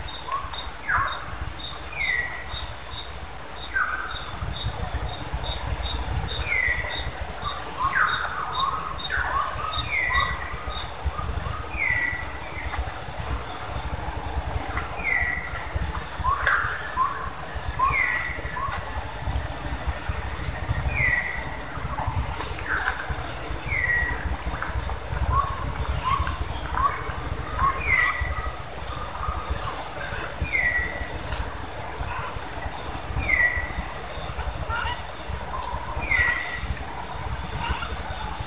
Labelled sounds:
Rufous-tailed Shama (Copsychus pyrropygus)
- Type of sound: song
- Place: Endau, Mersing, Johor, Malaysia
- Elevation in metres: 30
- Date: 2018-08-19 08:33